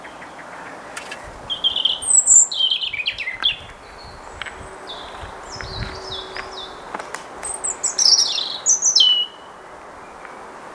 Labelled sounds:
European Robin (Erithacus rubecula)
- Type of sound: song
- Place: Osp, Koper, Slovenia
- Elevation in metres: 40
- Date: 2022-02-24 08:00